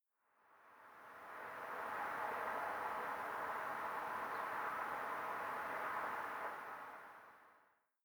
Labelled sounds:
Ortolan Bunting (Emberiza hortulana)
- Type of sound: nocturnal flight call
- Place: Poznań, Poznań, wielkopolskie, Poland
- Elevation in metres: 90
- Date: 2019-09-07 00:51
- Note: Plik call recorded by night. High Pass Filter (12dB/1000Hz)